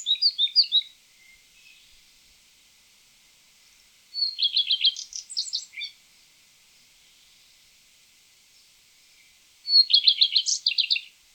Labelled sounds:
Common Redstart (Phoenicurus phoenicurus)
- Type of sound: song